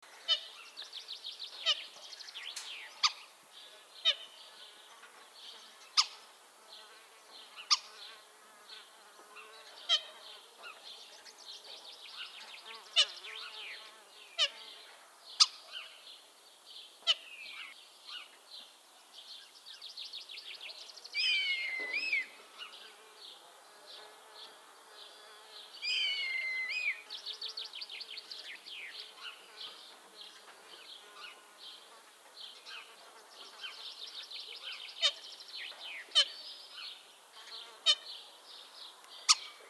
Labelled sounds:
Common Starling (Sturnus vulgaris)
- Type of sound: imitation, song, mimicry/imitation
- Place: Kirchstr. 8, Hagenheim/Hofstetten, Landsberg am Lech, Oberbayern, Bayern, Germany
- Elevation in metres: 650
- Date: 2020-04-13 11:26